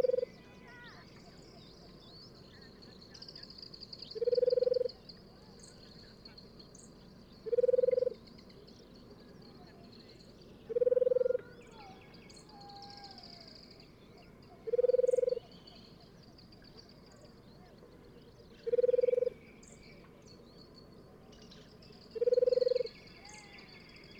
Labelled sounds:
Madagascar Hoopoe (Upupa marginata)
- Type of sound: song